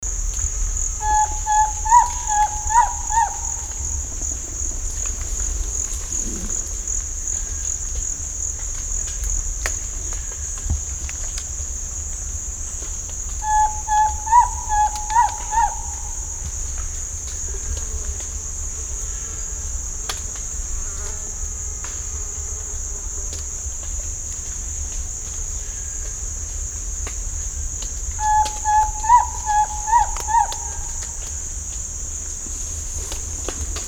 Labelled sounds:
Spotted Antpitta (Hylopezus macularius)
- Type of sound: song
- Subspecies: macularius
- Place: Fred Pansa main camp, Sipaliwini, Suriname
- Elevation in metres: 70
- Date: 2019-07-27 15:47
- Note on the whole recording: Bird now at approx 20m, in telescope view also. In contrast to other two tracks, this track has NOT been edited. Same individual as in XC516985 and XC516984